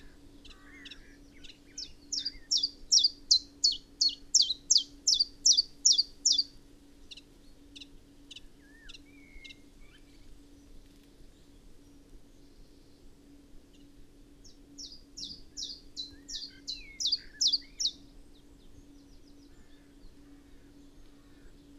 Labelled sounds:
Common Chiffchaff (Phylloscopus collybita)
- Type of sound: song